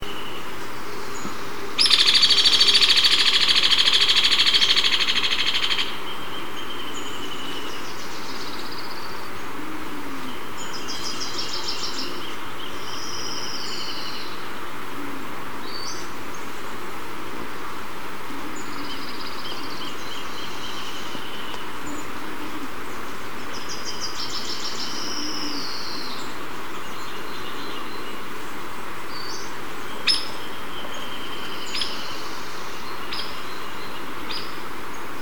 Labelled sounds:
Hairy Woodpecker (Leuconotopicus villosus)
- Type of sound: call
- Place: Coon Creek Trail, Montana de Oro State Park, California, United States
- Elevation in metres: 40
- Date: 1999-03-29